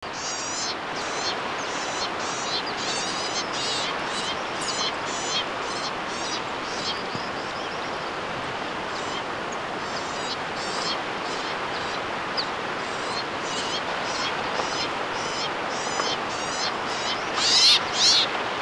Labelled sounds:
House Wren (Troglodytes aedon)
- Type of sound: call
- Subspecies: musculus
- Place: Tambomachay - near Cusco city, Peru
- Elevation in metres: 3725
- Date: 2008-02-06 09:30
- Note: Juveniles calling for food